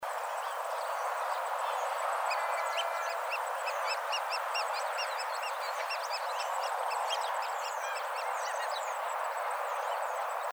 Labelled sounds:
South Island Oystercatcher (Haematopus finschi)
- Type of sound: call
- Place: Ferrymeade Estuary, Christchurch, South Island, New Zealand
- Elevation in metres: 1
- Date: 2010-03-13 15:45
- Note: Calls given from mixed flock of shorebirds (SI Oystercatchers, Pied Stilts, and Bar-tailed Godwits). Apparently, only the Oystercatchers were audible here